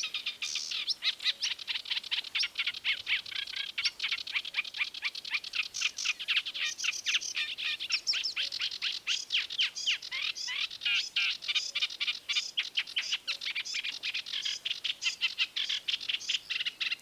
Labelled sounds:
Eurasian Reed Warbler (Acrocephalus scirpaceus)
- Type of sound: song